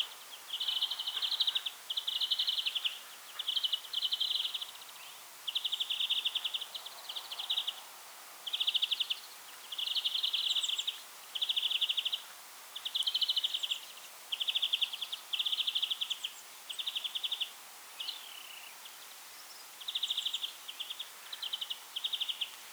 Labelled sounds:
European Greenfinch (Chloris chloris)
- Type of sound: song